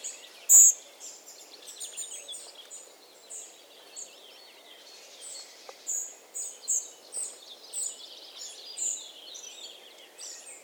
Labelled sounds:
Spotted Flycatcher (Muscicapa striata)
- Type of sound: song